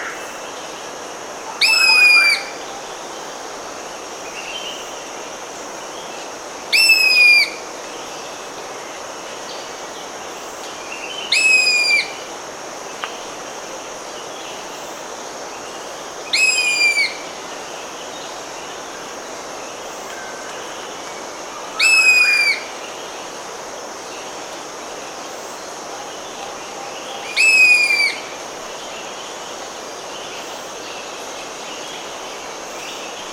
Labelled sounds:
Black-and-yellow Broadbill (Eurylaimus ochromalus)
- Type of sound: call